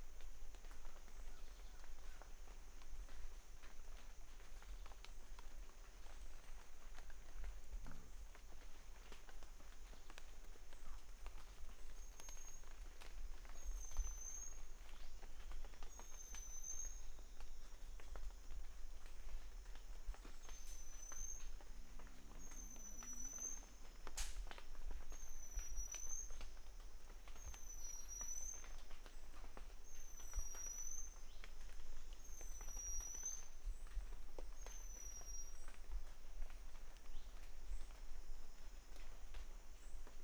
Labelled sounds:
Andean Laniisoma (Laniisoma buckleyi)